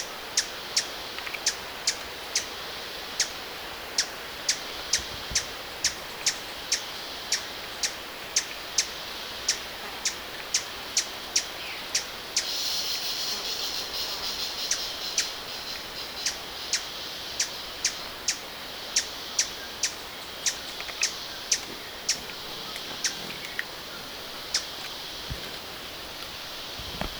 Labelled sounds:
Rufous-tailed Hummingbird (Amazilia tzacatl)
- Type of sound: alarm call